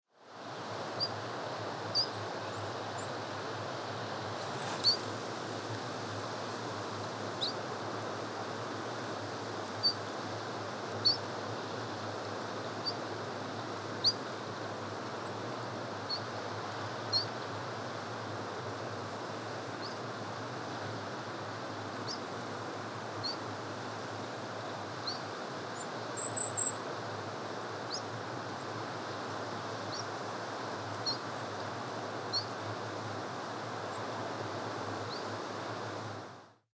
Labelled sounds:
Common Chiffchaff (Phylloscopus collybita)
- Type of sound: call
- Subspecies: abietinus
- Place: Björn, Uppland, Sweden
- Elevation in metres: 0
- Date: 2011-09-24 09:35
- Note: 'Straight-calling' bird